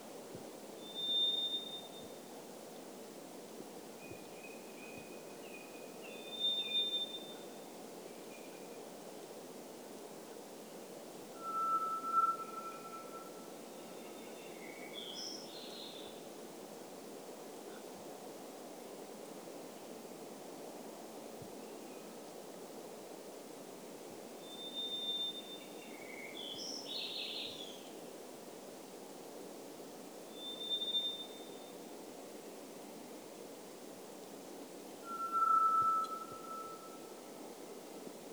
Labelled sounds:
White's Thrush (Zoothera aurea)
- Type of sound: song
- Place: Mirnoye, Turukhansky District, Krasnoyarsk Krai, Russian Federation
- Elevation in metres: 20
- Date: 2017-06-04 23:30